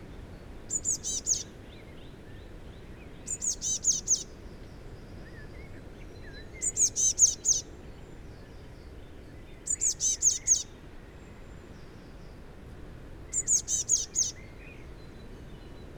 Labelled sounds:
Eurasian Blue Tit (Cyanistes caeruleus)
- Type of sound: song